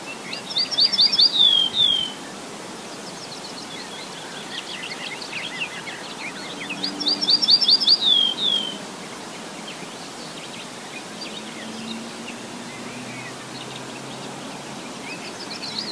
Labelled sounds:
Ortolan Bunting (Emberiza hortulana)
- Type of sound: song
- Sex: male
- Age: adult
- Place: Skiftestjärnen, Njurunda, Sundsvall, Västernorrlands län, Sweden
- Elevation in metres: 100
- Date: 2015-06-06 06:30